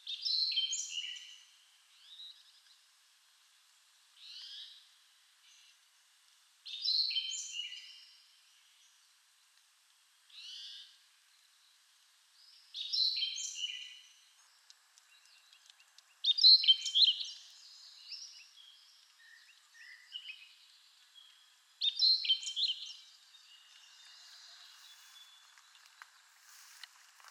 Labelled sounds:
Orange-billed Nightingale-Thrush (Catharus aurantiirostris)
- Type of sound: song